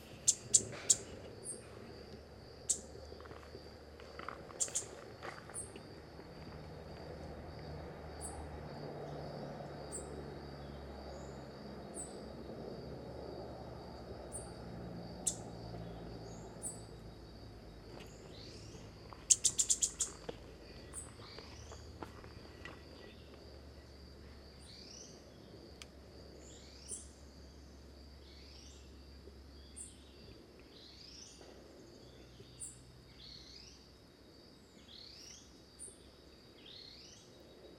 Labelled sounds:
Black-and-white Warbler (Mniotilta varia)
- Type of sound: call